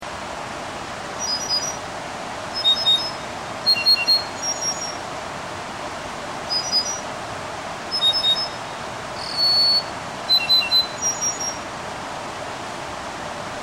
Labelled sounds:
Andean Solitaire (Myadestes ralloides)
- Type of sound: song
- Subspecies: ralloides
- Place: Zongo Valley, La Paz, Bolivia
- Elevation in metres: 2000
- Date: 1997-10-12 8:12
- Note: At 2175 m